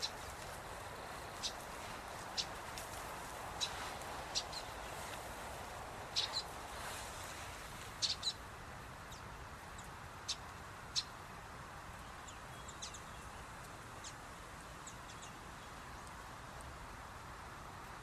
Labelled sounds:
Common Waxbill (Estrilda astrild)
- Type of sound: call